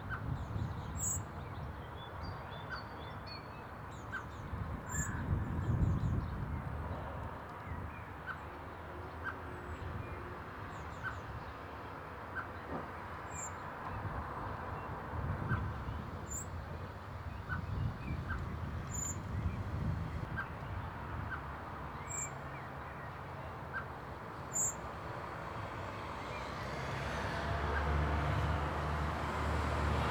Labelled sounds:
Common Blackbird (Turdus merula)